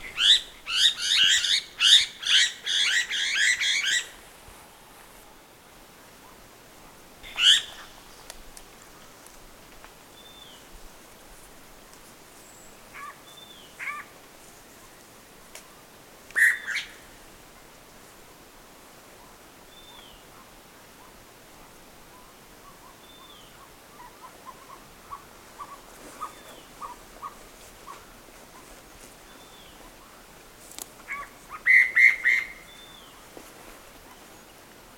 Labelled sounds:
Striated Laughingthrush (Grammatoptila striata)
- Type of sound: call
- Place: Below Lama Camp, North slope, India
- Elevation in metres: 2100
- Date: 2017-03-02 10:00
- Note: A few birds in bamboo, along forest tracks through more open forest below km 10.5